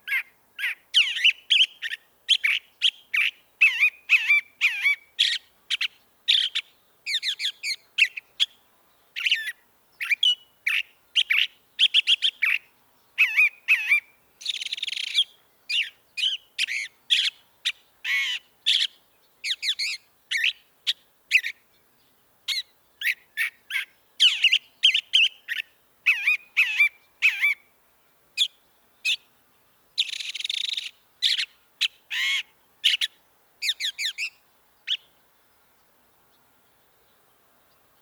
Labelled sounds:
California Thrasher (Toxostoma redivivum)
- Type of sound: song